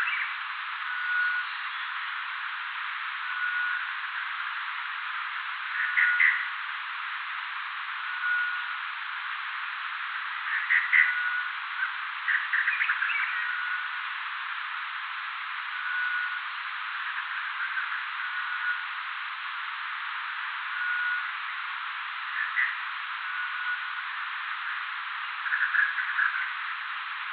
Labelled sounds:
Little Greenbul (Eurillas virens)
- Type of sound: song